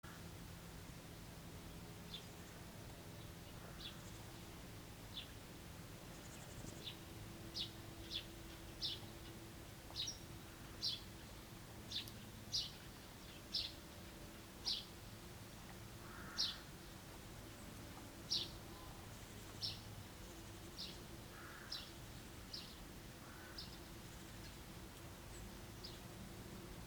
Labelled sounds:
Eurasian Tree Sparrow (Passer montanus)
- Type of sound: call
- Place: Damchik, Kamyzyaksky District, Astrakhan Oblast, Russian Federation
- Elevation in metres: -30
- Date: 2021-09-29 19:30